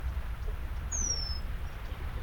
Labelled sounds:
Eurasian Penduline Tit (Remiz pendulinus)
- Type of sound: call
- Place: Passeggiata Margherita Hack (near Sirmione), Provincia di Brescia, Lombardia, Italy
- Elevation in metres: 70
- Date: 2023-02-10 12:15